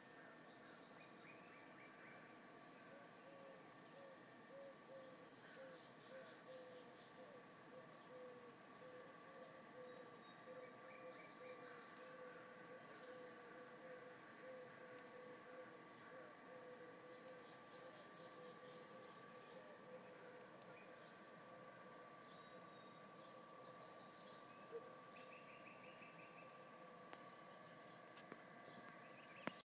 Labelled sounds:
Yellow-breasted Chat (Icteria virens)
- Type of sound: song